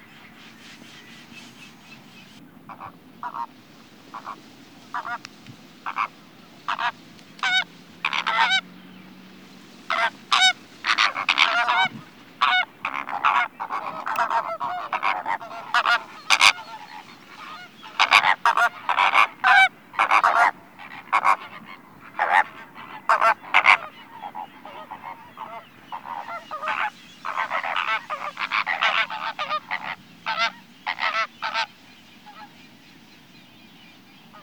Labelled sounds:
Greater Flamingo (Phoenicopterus roseus)
- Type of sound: call